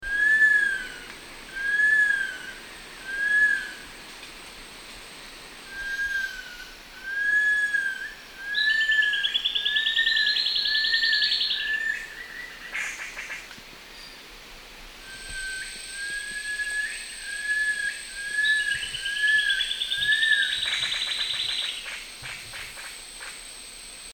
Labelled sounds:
Long-billed Woodcreeper (Nasica longirostris)
- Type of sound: song
- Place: Palestina, Baures, Itenez, Beni Department, Bolivia
- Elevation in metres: 170
- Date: 2019-12-22 16:23